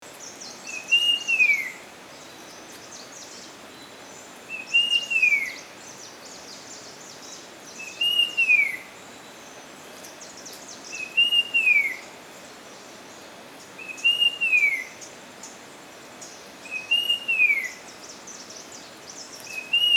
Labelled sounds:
Puff-throated Babbler (Pellorneum ruficeps)
- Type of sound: song
- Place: Kakkadampoyil, Malappuram, Kerala, India
- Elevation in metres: 650
- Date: 2014-10-19 09:00